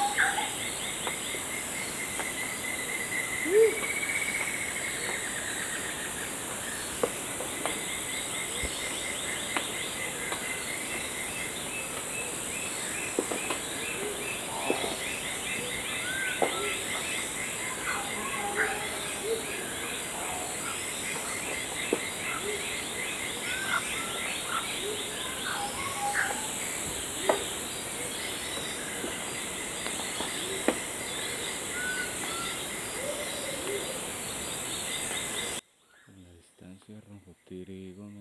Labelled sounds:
Large-headed Flatbill (Ramphotrigon megacephalum)
- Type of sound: song